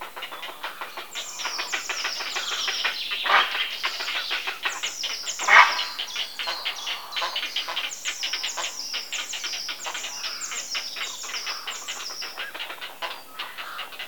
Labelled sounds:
Grey Heron (Ardea cinerea)